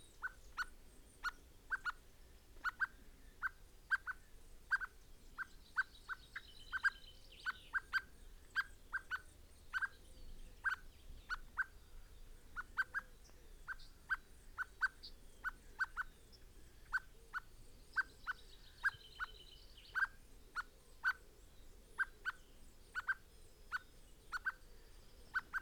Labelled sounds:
Common Blackbird (Turdus merula)